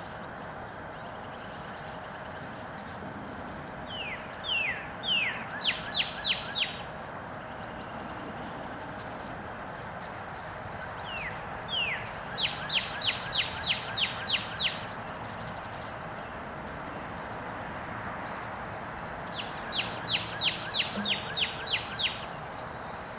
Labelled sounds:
Northern Cardinal (Cardinalis cardinalis)
- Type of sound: call